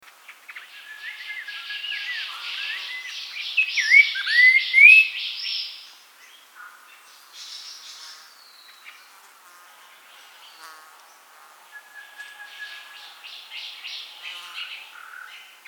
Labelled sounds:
Tanzanian Illadopsis (Illadopsis distans)
- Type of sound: song
- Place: Uswun Unga Scarp Fores Nat Forest Reserve, above Uluti, Udzungwa Mts., Tanzania
- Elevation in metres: 1600
- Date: 2017-10-04 16:57